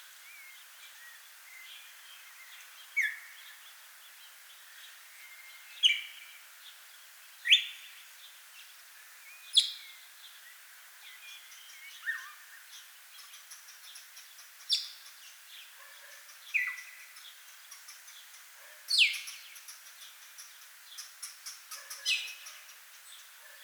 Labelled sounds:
Blue Mockingbird (Melanotis caerulescens)
- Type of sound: call
- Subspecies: caerulescens
- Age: adult
- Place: Mx, Distrito Federal, Lomas de Bezares, Calle Colina, Mexico
- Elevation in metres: 2400
- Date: 2020-07-12 07:30